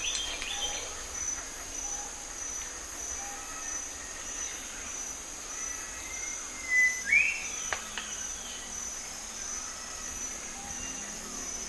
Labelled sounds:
Drab Whistler (Pachycephala griseonota)
- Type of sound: song